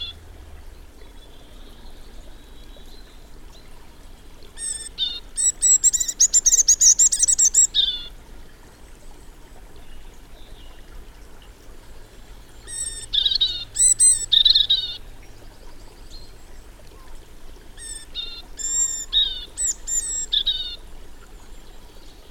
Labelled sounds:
European Robin (Erithacus rubecula)